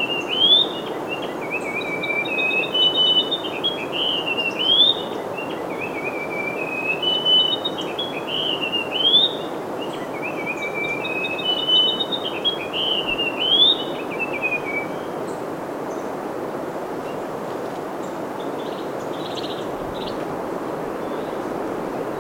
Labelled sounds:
Russet-crowned Warbler (Myiothlypis coronata)
- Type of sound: song